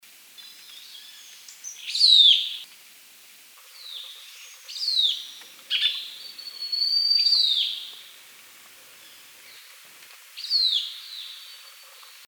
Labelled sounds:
Javan Cuckooshrike (Coracina javensis)
- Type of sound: flight call
- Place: Mt Ijen access road, Kabupaten Banyuwangi, Jawa Timur, Indonesia
- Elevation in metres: 1700
- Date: 2019-02-20 07:31